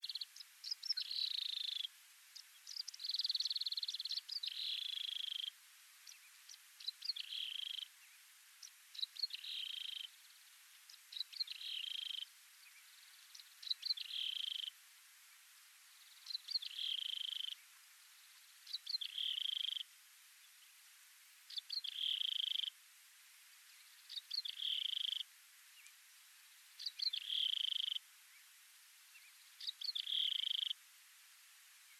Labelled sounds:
Streaked Scrub Warbler (Scotocerca inquieta)
- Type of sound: song
- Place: Khar Turan National Park (near Biyārjomand), Shahrud, Semnan, Iran
- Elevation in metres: 1100
- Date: 2019-03-29 10:00